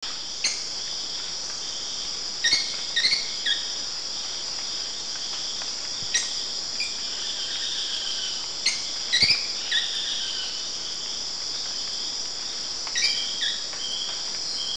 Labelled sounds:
White-bellied Tody-Tyrant (Hemitriccus griseipectus)
- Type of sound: song
- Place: Chullajchaqui logging camp - near Tahuamanu (Madre de Dios), Peru
- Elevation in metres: 375
- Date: 2008-07-13 10:00